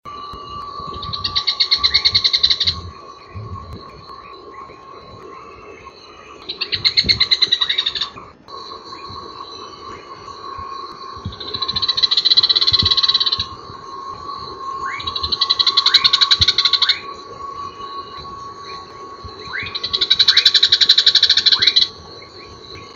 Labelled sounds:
Buff-browed Foliage-gleaner (Syndactyla rufosuperciliata)
- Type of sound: call
- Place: Calilegua, Jujuy, Argentina
- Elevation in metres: 670
- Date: 2006-11-22 11:25